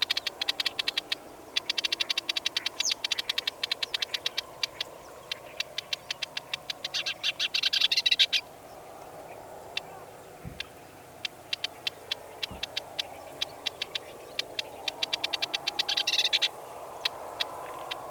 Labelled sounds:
Sykes's Warbler (Iduna rama)
- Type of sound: alarm call
- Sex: male
- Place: Jizzakh District, Jizzakh Province, Uzbekistan
- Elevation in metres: 300
- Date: 2014-05-07 06:00